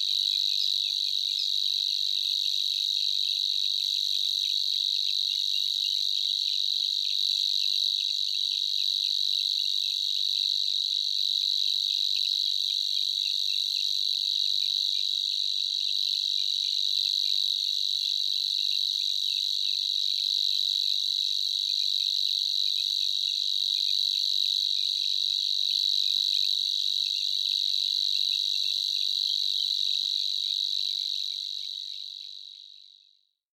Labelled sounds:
Savi's Warbler (Locustella luscinioides)
- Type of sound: song